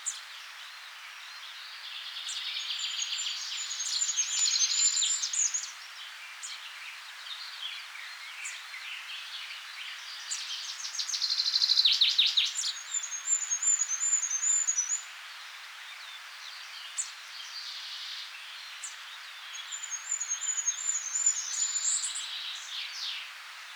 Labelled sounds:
Goldcrest (Regulus regulus)
- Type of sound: song